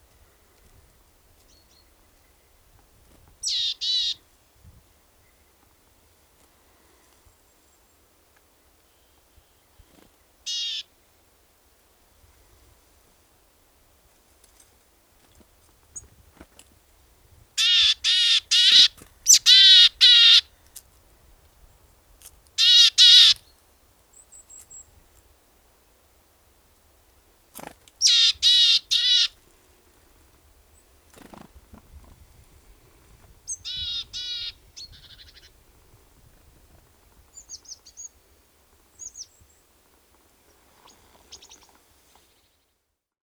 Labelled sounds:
Willow Tit (Poecile montanus)
- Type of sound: call